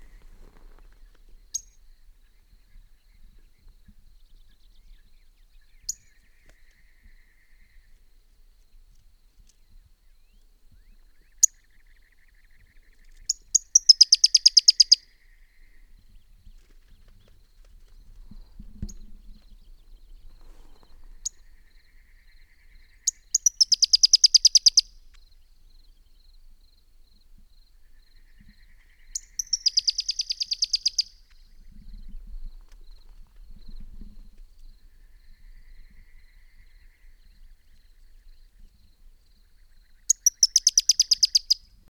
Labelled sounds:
Pyrrhuloxia (Cardinalis sinuatus)
- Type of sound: call